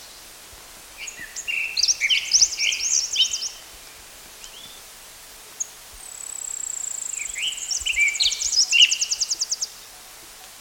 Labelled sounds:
Himalayan Thrush (Zoothera salimalii)
- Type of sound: song
- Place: Sandakhphu, Darjeeling, West Bengal, India
- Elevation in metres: 3300
- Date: 1989-05-20 14:45
- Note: One 20 m up in tall conifer, in silver-fir forest below Sandakphu Hut